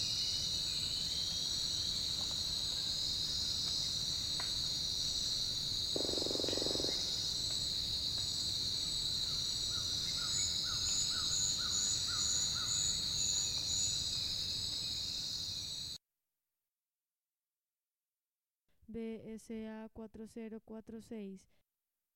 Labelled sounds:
Scaly-breasted Woodpecker (Celeus grammicus)
- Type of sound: song